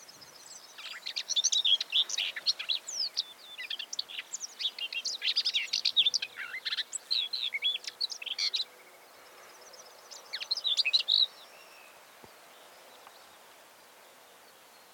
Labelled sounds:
Common Whitethroat (Curruca communis)
- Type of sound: song